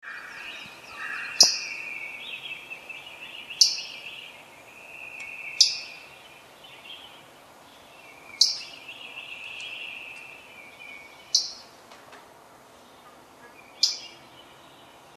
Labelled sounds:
Louisiana Waterthrush (Parkesia motacilla)
- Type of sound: call
- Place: Congaree NP, SC, United States
- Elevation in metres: 30
- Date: 2006-04-14 10:45